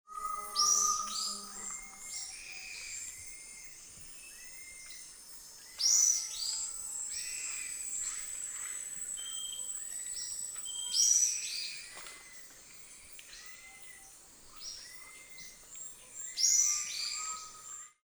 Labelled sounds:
Orange-eyed Flatbill (Tolmomyias traylori)
- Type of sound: call
- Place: Yasuní Research Station, Parque Nacional Yasuní, Orellana, Ecuador
- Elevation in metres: 280
- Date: 2011-01-09 15:10